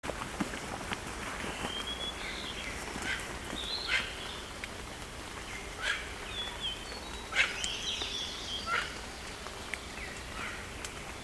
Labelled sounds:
Mandarin Duck (Aix galericulata)
- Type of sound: flight call
- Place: Gornyy Khutor, Chernigovskiy rayon, Primorskiy kray, Russian Federation
- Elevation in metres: 180
- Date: 2015-05-19 19:00